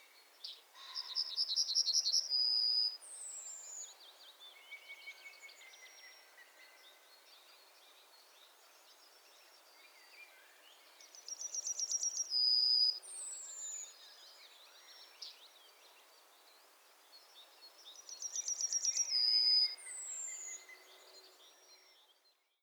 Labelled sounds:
Yellowhammer (Emberiza citrinella)